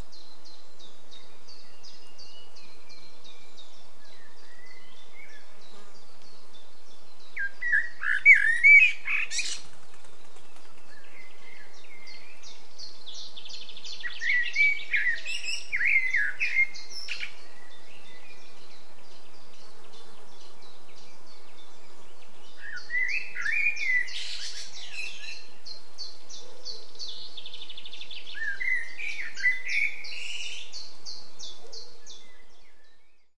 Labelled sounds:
Common Blackbird (Turdus merula)
- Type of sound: song